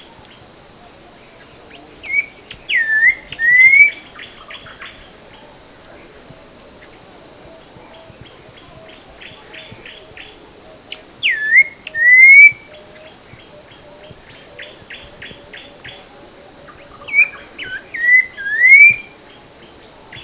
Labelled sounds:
Tanzanian Illadopsis (Illadopsis distans)
- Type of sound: song